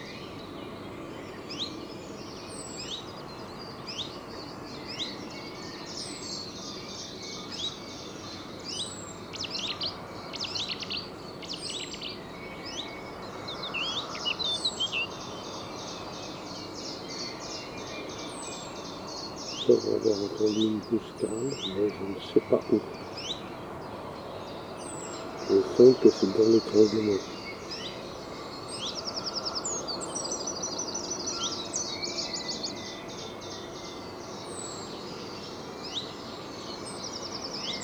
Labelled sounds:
Eurasian Wren (Troglodytes troglodytes)
- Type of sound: song